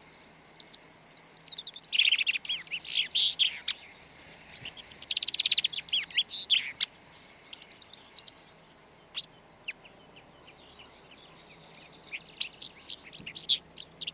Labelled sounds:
Red-backed Shrike (Lanius collurio)